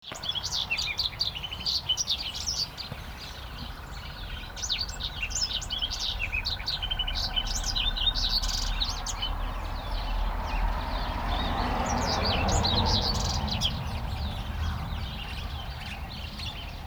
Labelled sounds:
Yellow Canary (Crithagra flaviventris)
- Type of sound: song
- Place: Fleurdal, Bloemfontein, Free State, South Africa
- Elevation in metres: 1400
- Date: 2019-07-14 08:30